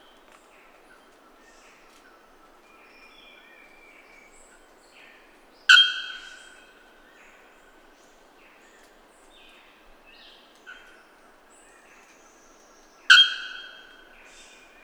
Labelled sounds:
Bare-throated Bellbird (Procnias nudicollis)
- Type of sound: canto